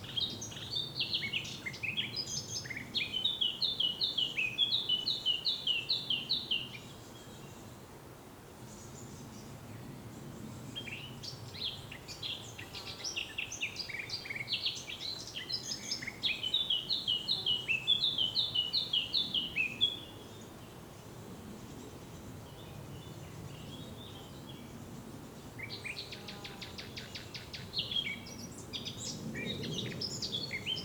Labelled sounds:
Eurasian Blackcap (Sylvia atricapilla)
- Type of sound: song